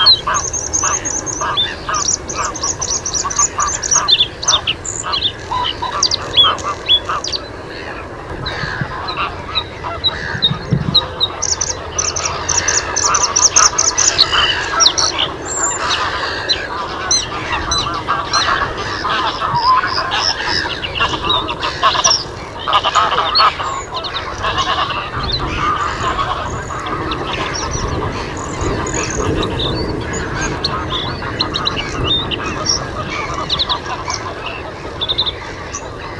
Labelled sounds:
Bluethroat (Luscinia svecica)
- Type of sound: song